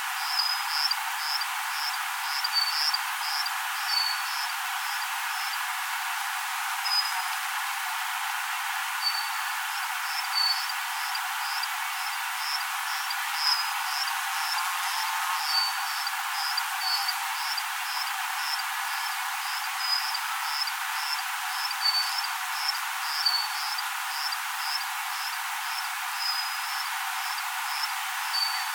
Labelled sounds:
Russet Bush Warbler (Locustella mandelli)
- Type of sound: song